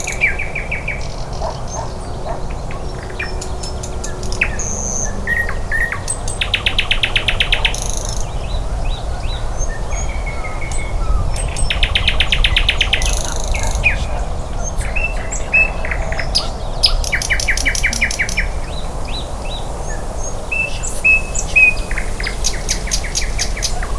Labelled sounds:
Thrush Nightingale (Luscinia luscinia)
- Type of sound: song